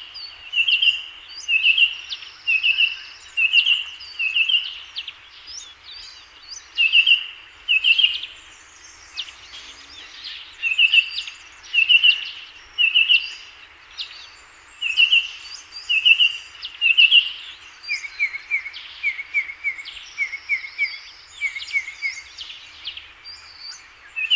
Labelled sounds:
Noisy Miner (Manorina melanocephala)